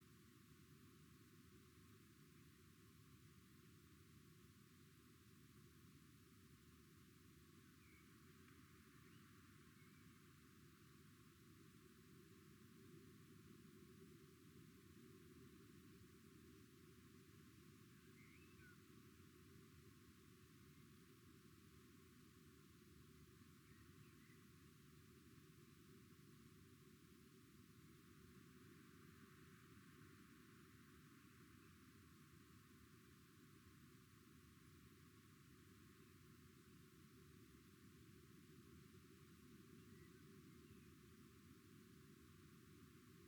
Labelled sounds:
Common Blackbird (Turdus merula)
- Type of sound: dawn song
- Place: diedorf, kursana..domizil..'haus vinzenz'/schwaben, bayern, Germany
- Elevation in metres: 500
- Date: 2023-03-14